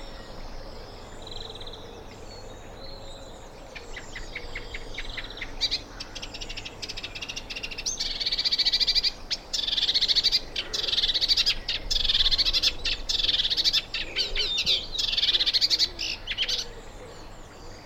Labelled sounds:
Eurasian Reed Warbler (Acrocephalus scirpaceus)
- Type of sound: song